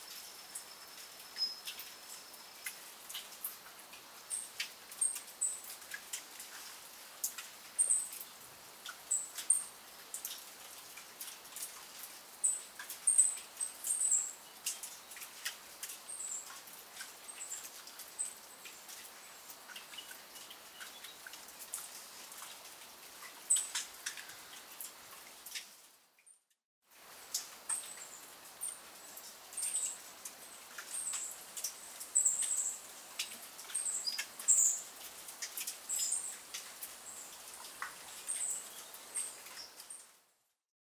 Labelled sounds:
Blue-faced Parrotfinch (Erythrura trichroa)
- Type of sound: call